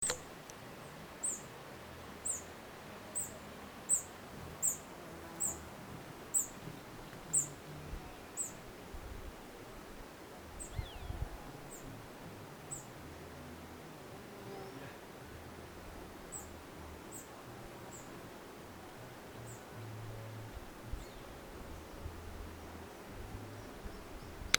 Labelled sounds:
Mountain Velvetbreast (Lafresnaya lafresnayi)
- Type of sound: song
- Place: Mundonuevo, La Calera, Cundinamarca, Colombia
- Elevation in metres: 2400
- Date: 2015-12-28 09:00
- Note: En vuelo